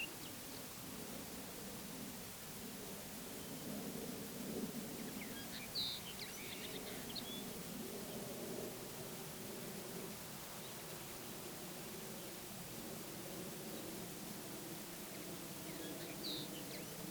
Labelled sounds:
Mistle Thrush (Turdus viscivorus)